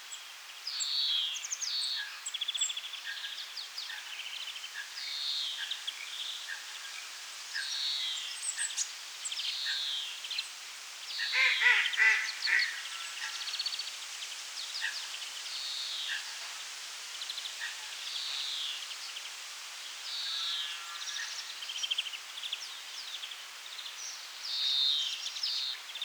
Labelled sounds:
European Greenfinch (Chloris chloris)